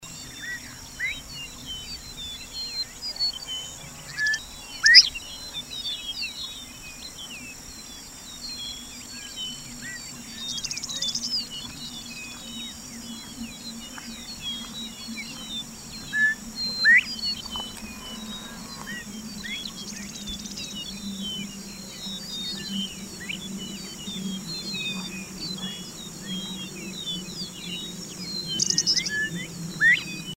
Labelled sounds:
Northern Bobwhite (Colinus virginianus)
- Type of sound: song
- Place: Kissimmee Prairie Preserve, Okeechobee, Florida, United States
- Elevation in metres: 20
- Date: 2013-04-13 09:00
- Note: In open farmland next to the preserve